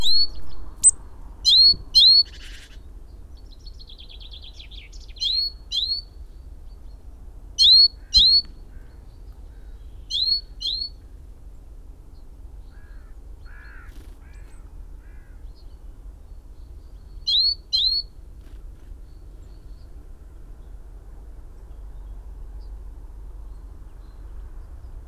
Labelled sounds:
Coal Tit (Periparus ater)
- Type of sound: call
- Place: Ryedale District (near West Lutton), North Yorkshire, England, United Kingdom
- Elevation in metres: 100
- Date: 2011-03-03 08:11
- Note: Coal tit call ... not filtered ... parabolic